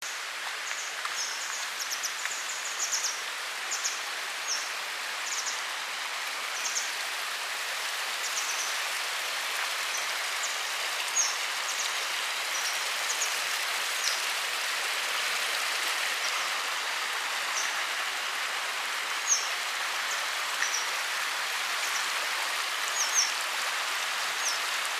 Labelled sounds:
Grey Wagtail (Motacilla cinerea)
- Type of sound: flight call
- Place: Borjomi Natonial Park, Georgia
- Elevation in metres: 950
- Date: 2013-05-11 14:30